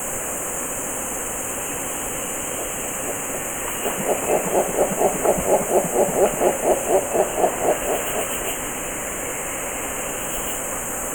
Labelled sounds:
Palm-nut Vulture (Gypohierax angolensis)
- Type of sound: song
- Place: Ngezi Forest, Pemba North Region, Pemba island, Tanzania
- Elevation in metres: 30
- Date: 2021-01-14 06:15
- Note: Volume up and stop band filter